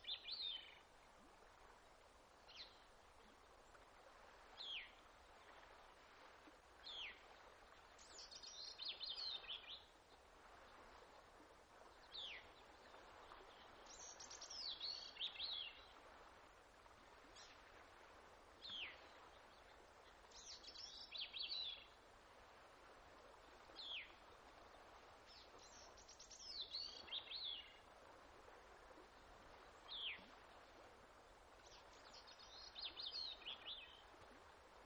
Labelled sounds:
Grey-cheeked Thrush (Catharus minimus)
- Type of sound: song